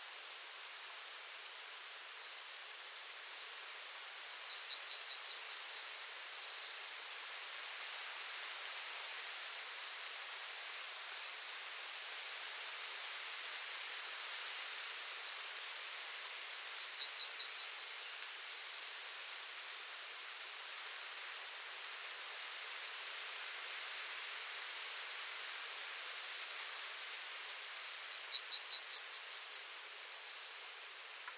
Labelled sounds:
Yellowhammer (Emberiza citrinella)
- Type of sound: song